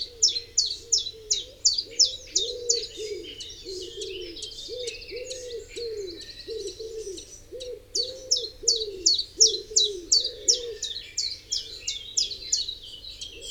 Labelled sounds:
Common Chiffchaff (Phylloscopus collybita)
- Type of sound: song